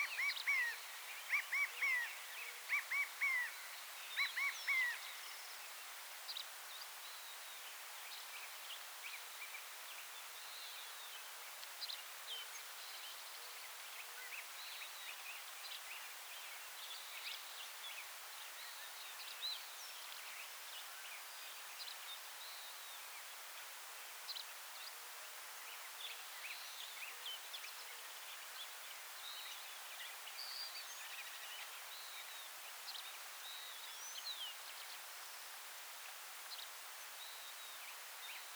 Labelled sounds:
California Quail (Callipepla californica)
- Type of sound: song